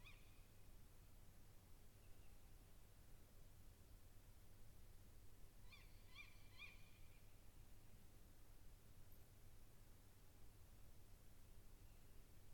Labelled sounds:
Tawny Owl (Strix aluco)